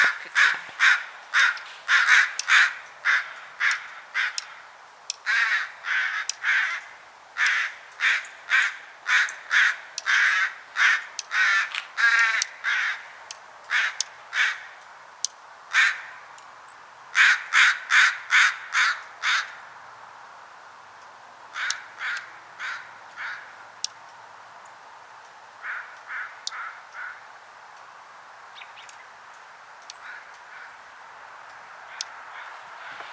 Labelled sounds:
Dark-eyed Junco (Junco hyemalis)
- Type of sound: call
- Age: adult
- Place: Saanich (near Victoria), Capital, British Columbia, Canada
- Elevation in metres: 40
- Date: 2023-10-01 17:00